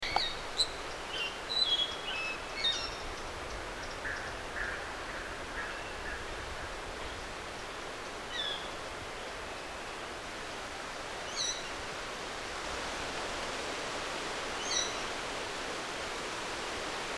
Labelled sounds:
Blossom-headed Parakeet (Psittacula roseata)
- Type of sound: male perched
- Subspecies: juneae
- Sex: male
- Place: Andong Bor Community Forest, Oddar Meanchey Province, Cambodia
- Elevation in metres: 60
- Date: 2010-11-09 10:00